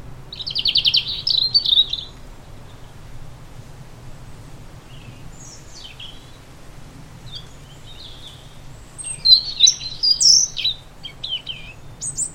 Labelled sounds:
European Robin (Erithacus rubecula)